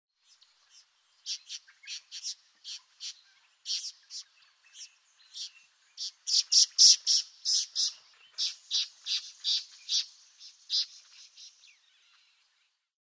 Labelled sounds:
Speckled Mousebird (Colius striatus)